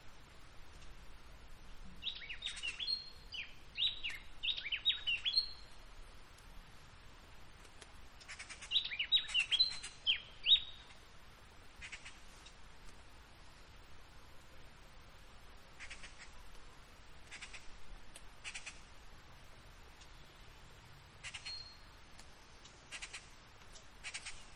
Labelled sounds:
Grey-breasted Wood Wren (Henicorhina leucophrys)
- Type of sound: song